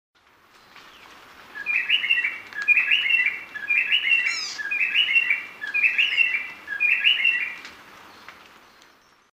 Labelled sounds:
Grey-breasted Wood Wren (Henicorhina leucophrys)
- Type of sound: song
- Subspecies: hilaris
- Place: Esmeraldas: Río Negro Chico, S of Alto Tambo, Ecuador
- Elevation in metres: 1100